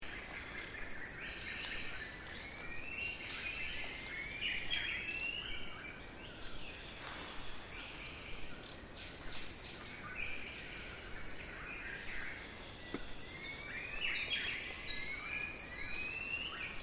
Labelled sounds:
Fraser's Rufous Thrush (Stizorhina fraseri)
- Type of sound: song
- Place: Mbam et Djerem National Park, WCS research station for Chimpanzee studies, main camp, Cameroon
- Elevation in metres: 750
- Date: 2019-03-04 08:00
- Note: Fourth cut of the same male as XC498516, I guess?, but 9 minutes later. Same habitat conditions and distance for me